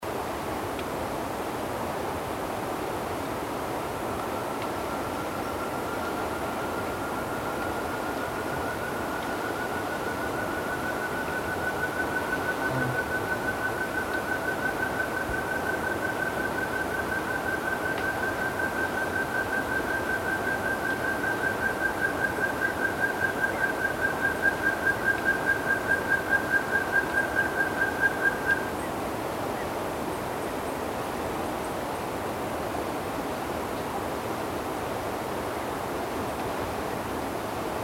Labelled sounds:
Barred Antthrush (Chamaeza mollissima)
- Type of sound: song
- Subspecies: mollissima
- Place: Zamora-Chinchipe: camp on Ventanilla-Christopher Parson trail, Reserva Tapichalaca, Ecuador
- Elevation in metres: 2450
- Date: 2005-09-20 13:30